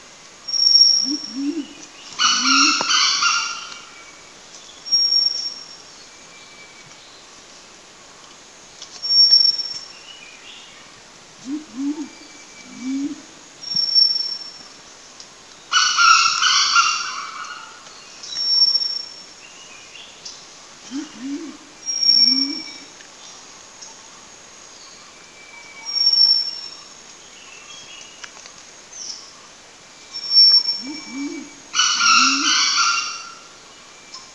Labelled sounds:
Malabar Imperial Pigeon (Ducula cuprea)
- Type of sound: call
- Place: Kakkadampoyil, Malappuram, Kerala, India
- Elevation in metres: 650
- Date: 2017-03-19 10:00